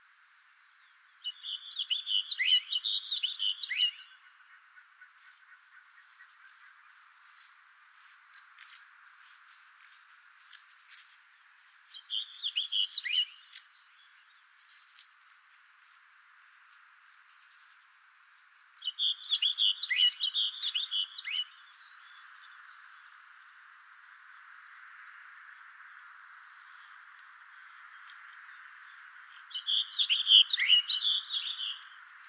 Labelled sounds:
Snow Bunting (Plectrophenax nivalis)
- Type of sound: song
- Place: Longyearbyen, Spitsbergen, Norway
- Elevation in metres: 30
- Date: 2017-05-30 05:00
- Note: Telinga stereo Zoom H5